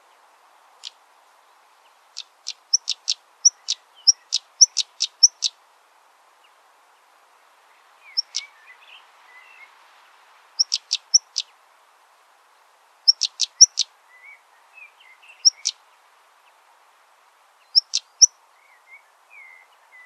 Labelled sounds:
European Stonechat (Saxicola rubicola)
- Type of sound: call
- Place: Arrondissement de Bayonne (near Urrugne), Pyrénées-Atlantiques, Nouvelle-Aquitaine, France
- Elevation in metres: 20
- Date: 2022-03-28 07:00